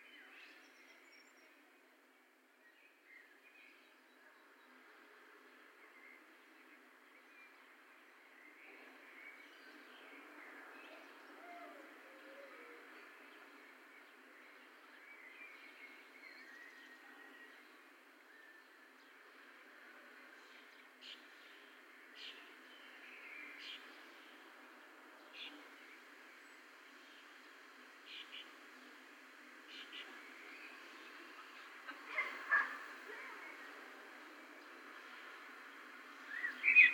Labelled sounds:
Common Blackbird (Turdus merula)